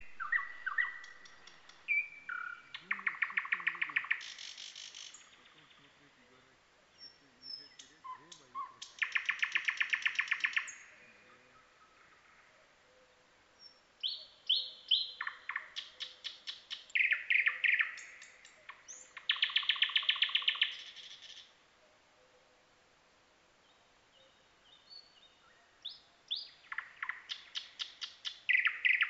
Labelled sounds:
Thrush Nightingale (Luscinia luscinia)
- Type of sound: song
- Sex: male
- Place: Medvedevskiy rayon, Mari El Republic, Russian Federation
- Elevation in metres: 70
- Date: 2013-05-19 22:30